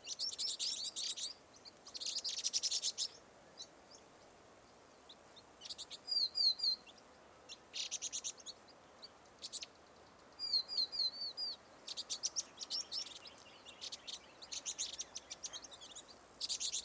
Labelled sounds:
Vinous-throated Parrotbill (Sinosuthora webbiana)
- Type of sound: call